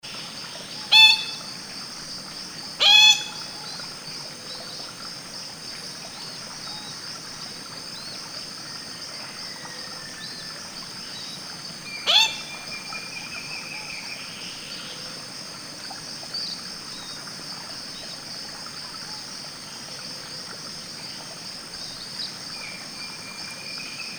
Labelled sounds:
Least Grebe (Tachybaptus dominicus)
- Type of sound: canto
- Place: Trilha Mata da Lagoa - Carajás, Parauapebas-PA, Pará, Brazil
- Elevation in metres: 680
- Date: 2017-04-03 09:05
- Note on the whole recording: habitat:Amazônia - Centro Xingu; recorder:Sony PCM-M10; microphone:Sennheiser ME-066; volume setting:5.; weather:Nublado